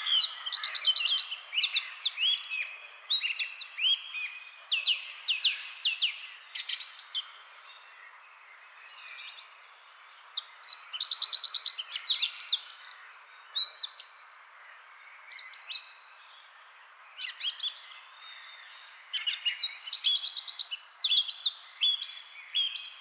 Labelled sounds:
Eurasian Wren (Troglodytes troglodytes)
- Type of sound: song